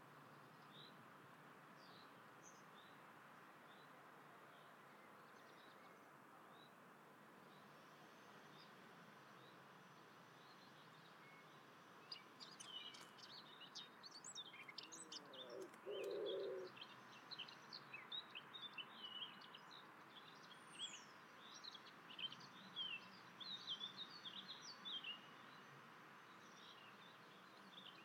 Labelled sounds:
Common Wood Pigeon (Columba palumbus)
- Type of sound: song